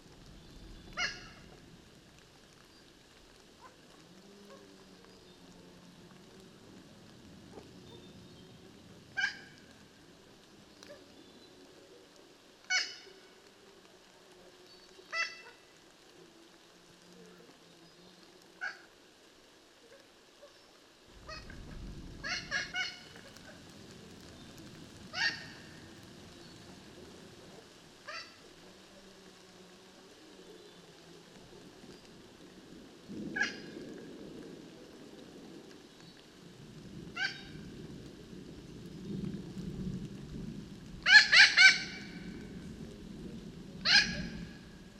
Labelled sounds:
Thick-billed Parrot (Rhynchopsitta pachyrhyncha)
- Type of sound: call